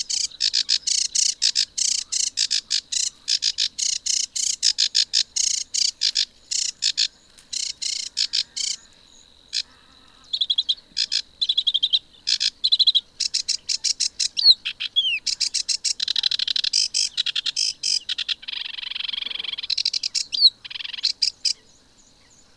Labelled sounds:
Sedge Warbler (Acrocephalus schoenobaenus)
- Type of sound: song